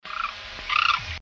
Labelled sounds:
Sandhill Crane (Antigone canadensis)
- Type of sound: flight call
- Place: Rancho Loreto, San Fernando, Tamaulipas, Mexico
- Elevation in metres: 40
- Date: 2006-11-25 10:00